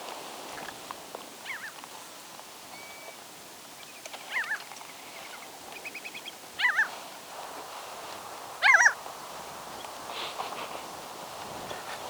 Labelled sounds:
Parasitic Jaeger (Stercorarius parasiticus)
- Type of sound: call, flight call
- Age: adult
- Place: Eastern Region, Iceland
- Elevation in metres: 10
- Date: 2018-08-02 20:00